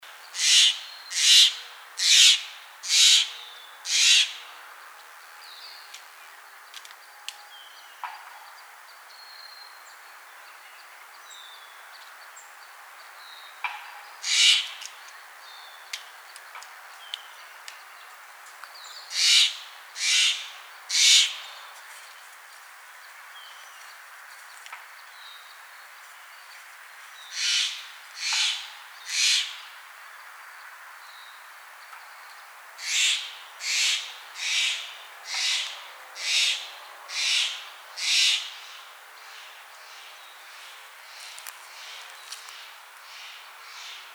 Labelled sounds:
Steller's Jay (Cyanocitta stelleri)
- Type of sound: call
- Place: Flagstaff, Coconino, Arizona, United States
- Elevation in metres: 2100
- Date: 2013-08-24 17:30